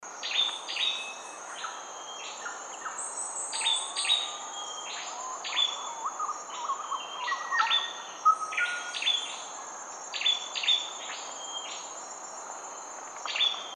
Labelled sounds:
Pink-necked Green Pigeon (Treron vernans)
- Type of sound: song
- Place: North Siberut, Kepulauan Mentawai, West Sumatra, Indonesia
- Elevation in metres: 50
- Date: 2019-08-24 06:52